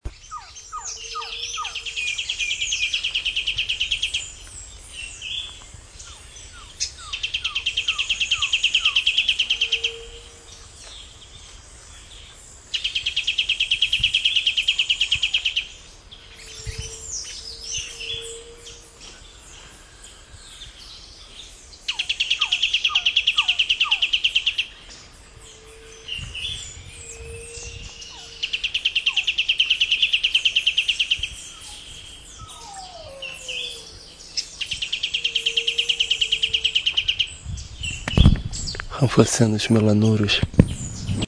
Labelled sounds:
Trilling Gnatwren (Ramphocaenus melanurus)
- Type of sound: song
- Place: Angra dos Reis - RJ, Brazil
- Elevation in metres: 50
- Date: 2006-09-10 09:30